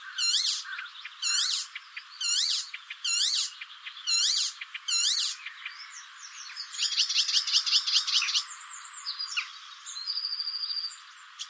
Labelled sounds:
Icterine Warbler (Hippolais icterina)
- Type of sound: song